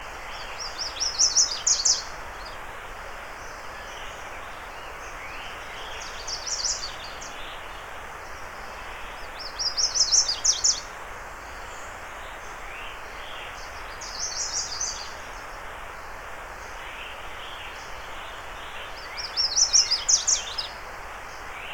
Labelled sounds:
Chestnut-sided Warbler (Setophaga pensylvanica)
- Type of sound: song
- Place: Devil Den's SP, AR, United States
- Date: 1999-04-23 07:00
- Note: ID certainty 100%. (Archiv. tape 74 side B track 45 seq. B)